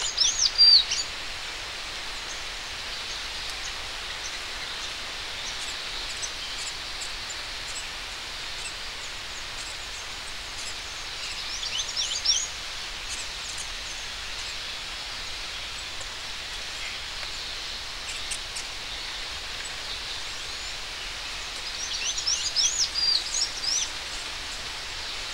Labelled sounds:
Golden-chevroned Tanager (Thraupis ornata)
- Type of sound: song
- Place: Boa Nova humid area, Bahia, Brazil
- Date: 2004-02-05 11:00
- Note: ID certainty 90%. (Archiv. tape 308 side A track 25 seq. A)